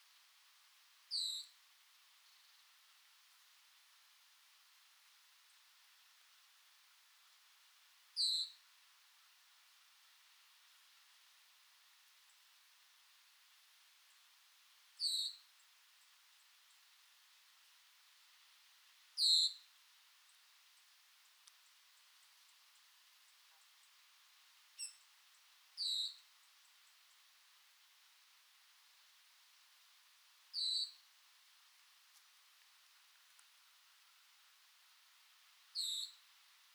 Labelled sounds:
Blue Whistling Thrush (Myophonus caeruleus)